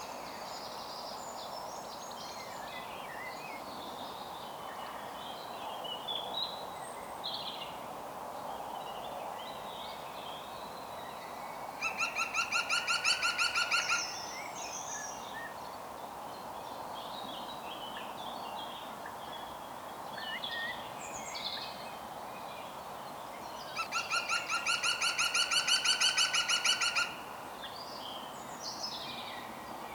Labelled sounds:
European Green Woodpecker (Picus viridis)